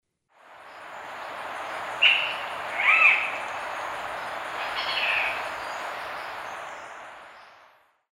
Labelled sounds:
Squirrel Cuckoo (Piaya cayana)
- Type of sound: call, calls
- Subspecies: nigricrissa
- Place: Santo Domingo: 'Tinalandia', Ecuador
- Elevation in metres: 850